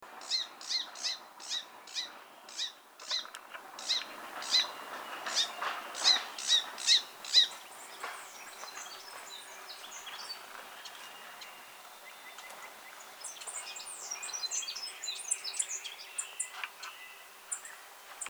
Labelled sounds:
Rufous-browed Wren (Troglodytes rufociliatus)
- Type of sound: call, song
- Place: west of San Cristóbal de las Casas, Chiapas, Mexico
- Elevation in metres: 2600
- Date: 2015-03-18 16:46